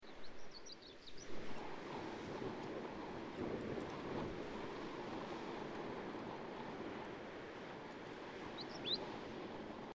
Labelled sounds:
Striolated Bunting (Emberiza striolata)
- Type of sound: song
- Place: Al Madinah Province, Saudi Arabia
- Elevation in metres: 90
- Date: 2018-08-14 17:00